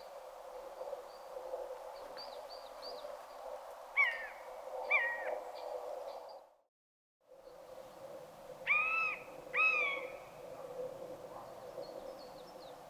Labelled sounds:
Eurasian Jay (Garrulus glandarius)